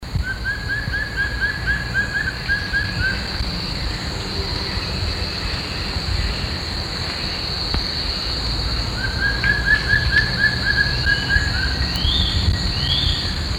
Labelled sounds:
Wing-barred Piprites (Piprites chloris)
- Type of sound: call, calls
- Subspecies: tschudii
- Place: Orellana: 'Maxus' road km 37 (27 km SSE Pompeya), Ecuador
- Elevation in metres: 250
- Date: 1994-07-14 06:40